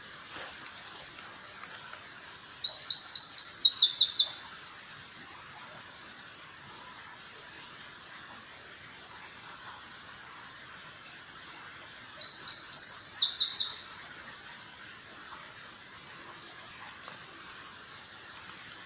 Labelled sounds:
Dull-mantled Antbird (Sipia laemosticta)
- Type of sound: song
- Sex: male
- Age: adult
- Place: Altos del Maria, Panama
- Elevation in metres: 550
- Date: 2019-12-15 13:00
- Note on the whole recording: We played two call notes, and the bird responded by singing with his white back patch flared